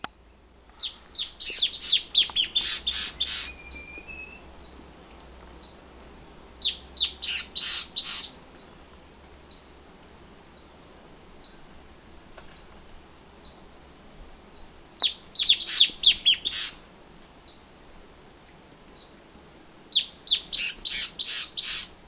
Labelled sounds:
Streak-headed Antbird (Drymophila striaticeps)
- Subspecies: occidentalis
- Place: ECOAN Lodge, Abra Patricia, San Martín, Peru
- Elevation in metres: 2300
- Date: 2019-07-24 12:00